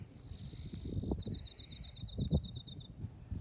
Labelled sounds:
Brewer's Sparrow (Spizella breweri)
- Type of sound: song
- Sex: male
- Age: adult
- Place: MPG Ranch, Missoula County, Montana, United States
- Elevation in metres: 950
- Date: 2021-06-22